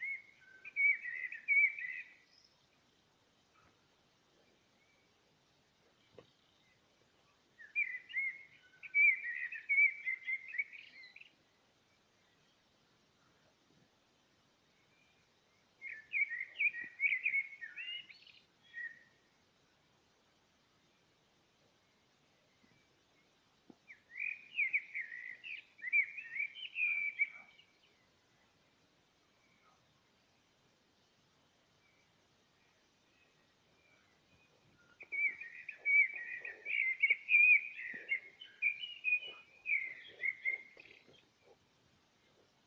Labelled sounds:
Common Blackbird (Turdus merula)
- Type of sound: song